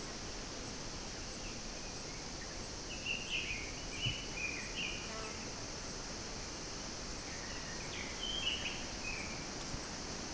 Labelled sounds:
Santa Cruz White-eye (Zosterops sanctaecrucis)
- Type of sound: song
- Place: Nendo, Santa Cruz Islands, Temotu Province, Solomon Islands
- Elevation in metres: 160
- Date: 2015-10-28 15:00